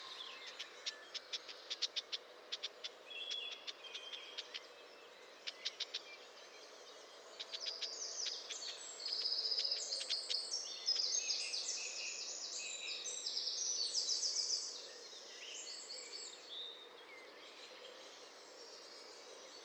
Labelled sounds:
Marsh Warbler (Acrocephalus palustris)
- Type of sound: alarm call, odd interaction call
- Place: Gif-sur-Yvette, Essonne, Île-de-France, France
- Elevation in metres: 60
- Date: 2020-05-22 05:30